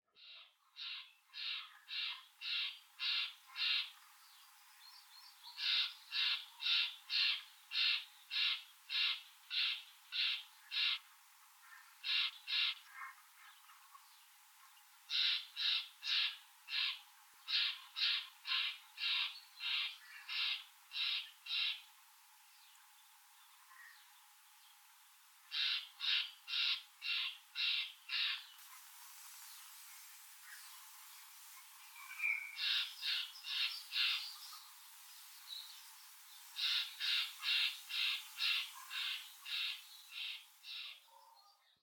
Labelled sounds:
Black-backed Puffback (Dryoscopus cubla)
- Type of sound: alarm call
- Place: JB Marks Local Municipality (near Buffelsvallei), Southern DC, North West, South Africa
- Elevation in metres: 1500
- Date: 2021-07-10 07:30
- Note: Calling from stand of bluegums